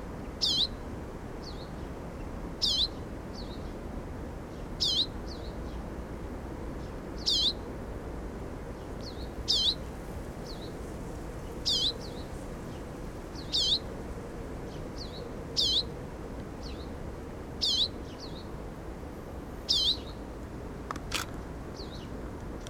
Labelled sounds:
Common Rosefinch (Carpodacus erythrinus)
- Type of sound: begging call